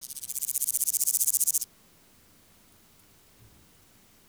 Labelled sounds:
Lesser Mottled Grasshopper (Stenobothrus stigmaticus)
- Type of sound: calling song
- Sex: male
- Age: adult
- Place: N.P.Veluwezoom, Beekhuizerhei, Netherlands
- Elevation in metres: 85
- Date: 1992-09-09
- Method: studio recording